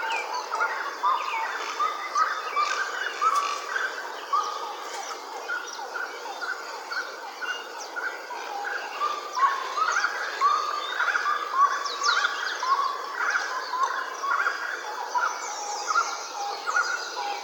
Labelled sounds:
Grey-cowled Wood Rail (Aramides cajaneus)
- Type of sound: song